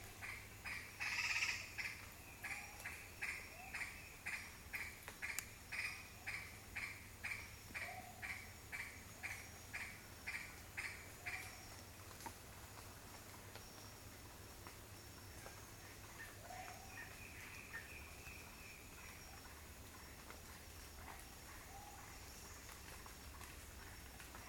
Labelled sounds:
Green Aracari (Pteroglossus viridis)
- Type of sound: call